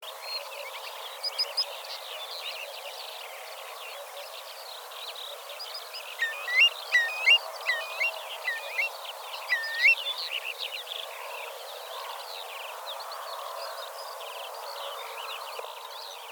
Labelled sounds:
Eurasian Curlew (Numenius arquata)
- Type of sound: call
- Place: Yrgyz District, Aktobe, Kazakhstan
- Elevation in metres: 120
- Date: 2014-05-17 05:00